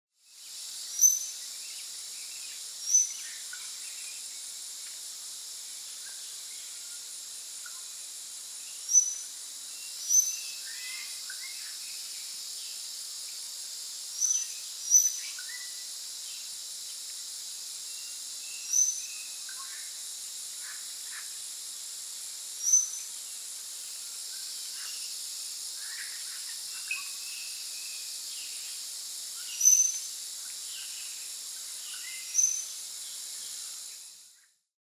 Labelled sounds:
Brown-winged Starling (Aplonis grandis)
- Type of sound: call
- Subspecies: grandis
- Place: Near Tohei, Kunua District, Autonomous Region of Bougainville, Papua New Guinea
- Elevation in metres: 275
- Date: 2019-10-19 09:30
- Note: Duo, at least one bird calling